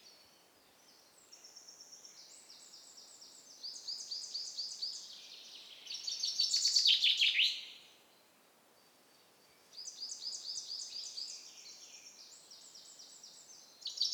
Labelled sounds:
Common Chaffinch (Fringilla coelebs)
- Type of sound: song